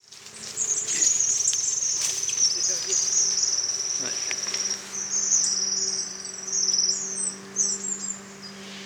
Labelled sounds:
Long-tailed Tit (Aegithalos caudatus)
- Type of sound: alarm call, Alarm call against Sparrowhawk
- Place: Réserve naturelle nationale des prés salés d'Arès et de Lège-Cap-Ferret (near Lège-Cap-Ferret), Gironde, Nouvelle-Aquitaine, France
- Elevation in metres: 0
- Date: 2022-11-26 14:00